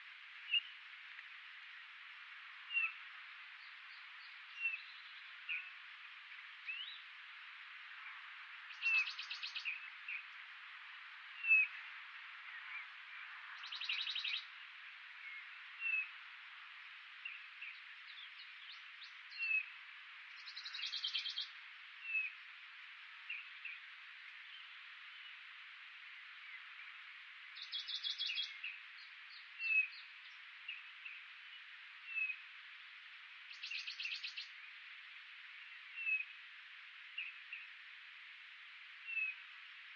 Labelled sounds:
Eurasian Bullfinch (Pyrrhula pyrrhula)
- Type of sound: Calls within a family group
- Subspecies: iberiae
- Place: Torre del Bierzo, Castilla y Leon, Spain
- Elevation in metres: 838
- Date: 2009-06-12 16:00
- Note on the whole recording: Sample very filtered to eliminate other songs